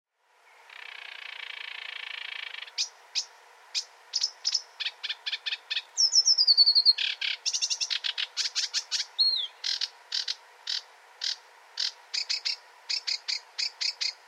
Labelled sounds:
Sedge Warbler (Acrocephalus schoenobaenus)
- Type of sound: song
- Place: Sala Municipality, Västmanland County, Sweden
- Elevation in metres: 60
- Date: 2022-06-05 22:00